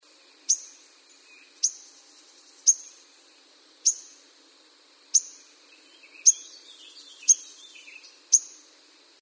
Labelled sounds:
Indigo Bunting (Passerina cyanea)
- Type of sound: call
- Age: juvenile
- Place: Palmyra, NJ, United States
- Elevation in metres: 5
- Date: 2010-09-06